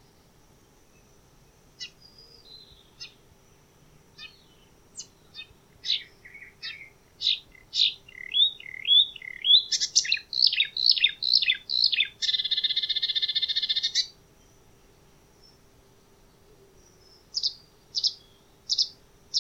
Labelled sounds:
Marsh Warbler (Acrocephalus palustris)
- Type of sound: song